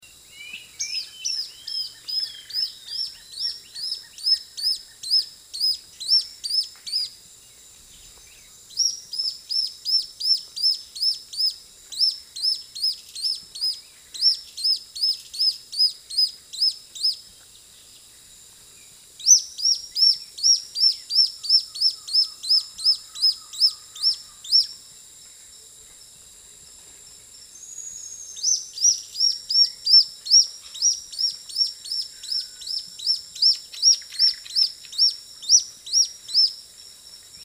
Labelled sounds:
Rufous-tailed Stipplethroat (Epinecrophylla erythrura)
- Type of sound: song
- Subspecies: erythrura
- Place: Yasuní Research Station, Parque Nacional Yasuní, Orellana, Ecuador
- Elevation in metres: 250
- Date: 2010-08-18 08:40